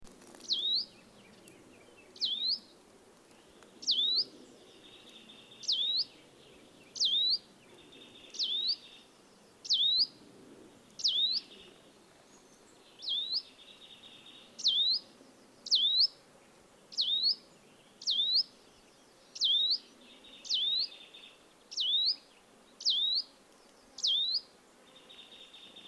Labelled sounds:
Hutton's Vireo (Vireo huttoni)
- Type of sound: song
- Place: Prescott National Forest (near Mayer), Yavapai County, Arizona, United States
- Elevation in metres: 1800
- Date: 2014-03-23 08:30
- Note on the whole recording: Singing from ponderosa pine/oak woodland